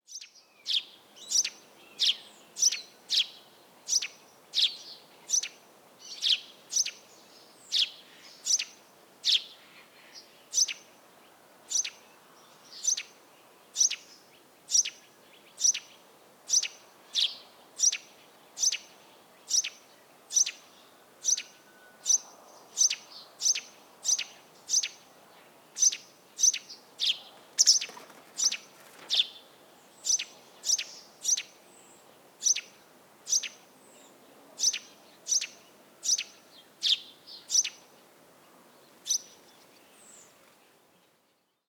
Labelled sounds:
Eurasian Tree Sparrow (Passer montanus)
- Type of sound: song
- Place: Gmina Narewka (near Siemianówka), Powiat hajnowski, Podlaskie, Poland
- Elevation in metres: 150
- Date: 2021-07-20 05:32